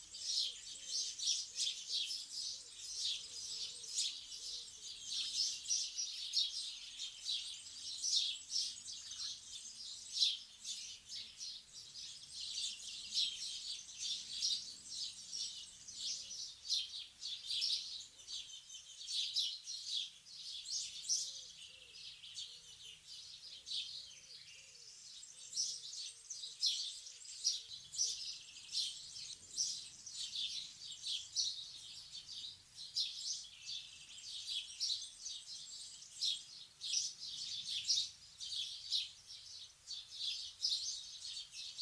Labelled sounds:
House Sparrow (Passer domesticus)